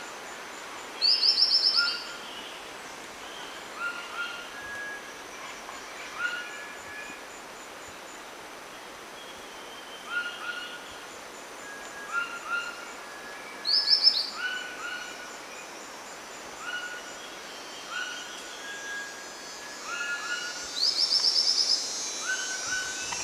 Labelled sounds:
White-lored Tyrannulet (Ornithion inerme)
- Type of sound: song
- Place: Sistemas de Trilhas do PPBio, Parque Nacional do Viruá, Caracaraí, Roraima, Brazil
- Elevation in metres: 80
- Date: 2018-03-19 07:00